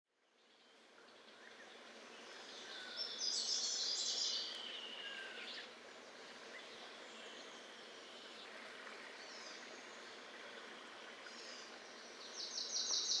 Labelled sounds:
Souimanga Sunbird (Cinnyris sovimanga)
- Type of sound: song
- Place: Toamasina Province; Andasibe-Mantadia National Park, Mantadia, Madagascar
- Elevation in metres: 950
- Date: 2015-10-27 10:58